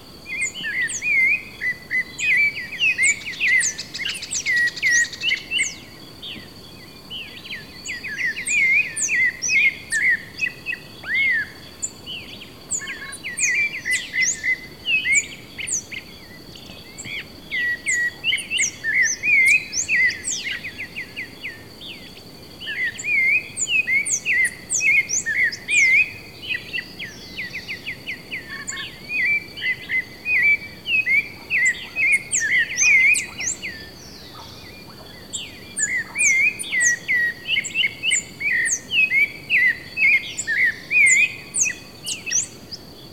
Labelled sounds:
Rufous-bellied Thrush (Turdus rufiventris)
- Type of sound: song